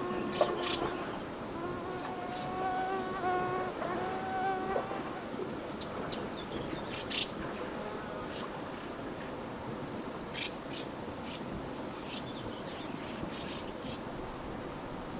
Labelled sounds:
Siberian House Martin (Delichon lagopodum)